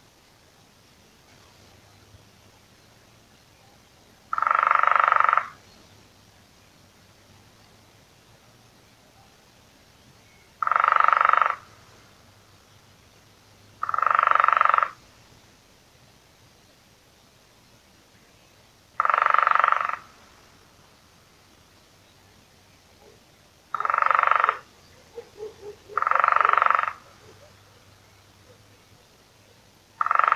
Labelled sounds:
Lesser Spotted Woodpecker (Dryobates minor)
- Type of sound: drumming